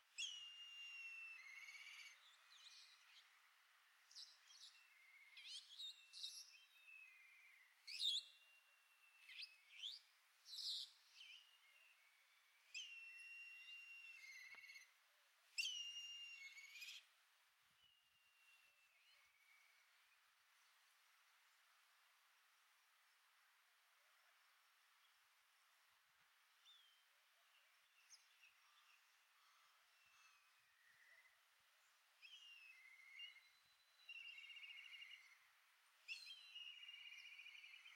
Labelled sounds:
Yellow-billed Kite (Milvus aegyptius)
- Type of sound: call